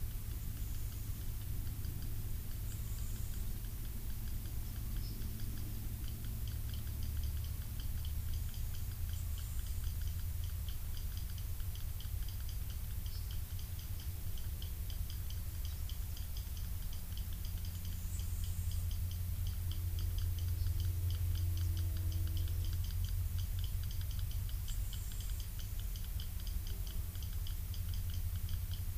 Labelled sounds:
Yellow Rail (Coturnicops noveboracensis)
- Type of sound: song